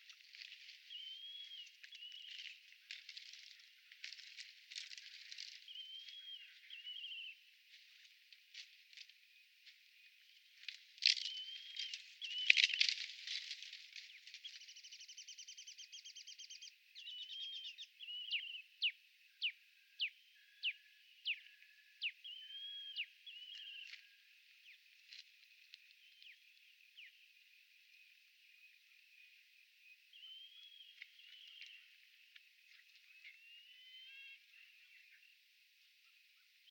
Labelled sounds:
Montane Nightjar (Caprimulgus poliocephalus)
- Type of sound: song